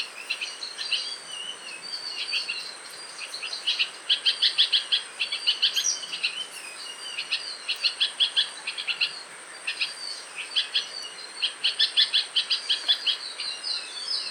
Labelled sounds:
Tawny-bellied Babbler (Dumetia hyperythra)
- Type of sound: call